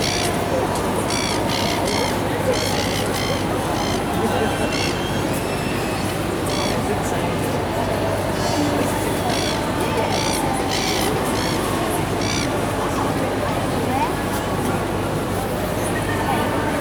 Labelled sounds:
Silver Gull (Chroicocephalus novaehollandiae)
- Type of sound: call